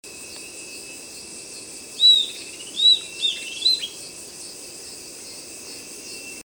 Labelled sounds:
Southern Antpipit (Corythopis delalandi)
- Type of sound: song
- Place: Parque Nacional Iguazú, Misiones, Argentina
- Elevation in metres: 190
- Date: 2002-11-20 08:34
- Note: Humid forest - in thick bamboo beside track